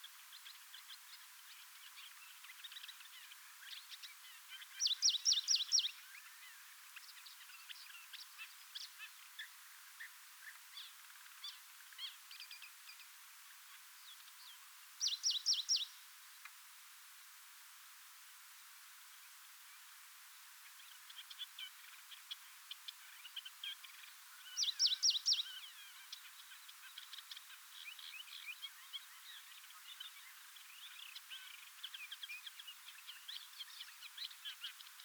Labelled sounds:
Dusky Warbler (Phylloscopus fuscatus)
- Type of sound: song